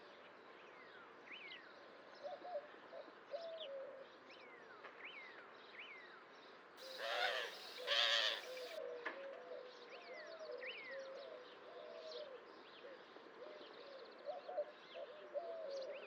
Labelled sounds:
Eurasian Collared Dove (Streptopelia decaocto)